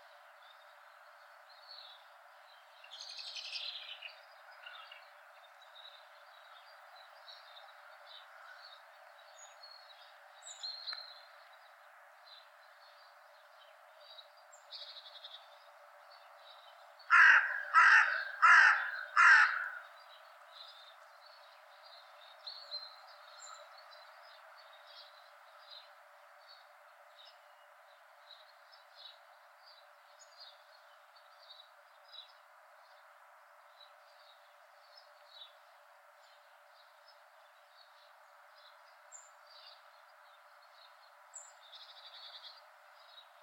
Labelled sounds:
Carrion Crow (Corvus corone)
- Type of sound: call